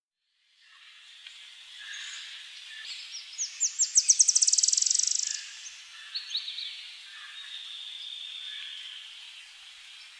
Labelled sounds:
Chestnut-shouldered Antwren (Euchrepomis humeralis)
- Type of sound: song
- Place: Amazon Manu Lodge, Madre de Dios, Peru
- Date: 2009-07-26 07:30
- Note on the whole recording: ID certainty 100%. (Archiv. tape 544 side A track 155 seq. A)